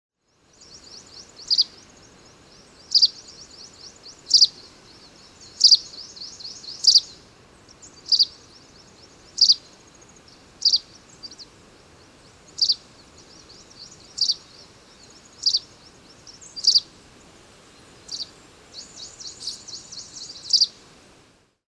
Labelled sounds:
Russet Sparrow (Passer cinnamomeus)
- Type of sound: call
- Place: Lidder Valley, Aru to Lidderwat, Jammu and Kashmir, India
- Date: 2019-06-24 10:28